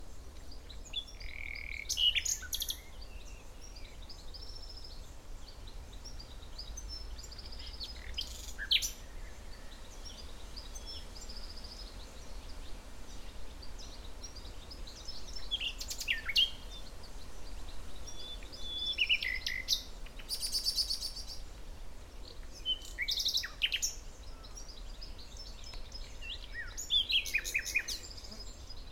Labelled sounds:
Common Nightingale (Luscinia megarhynchos)
- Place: Pla de Mallorca (near Can Picafort), Illes Balears, Illes Balears, Spain
- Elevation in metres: 0
- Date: 2022-06-06 08:00